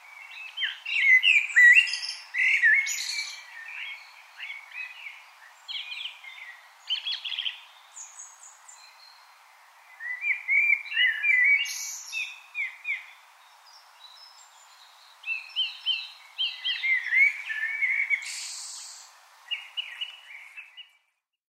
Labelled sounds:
Common Blackbird (Turdus merula)
- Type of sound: song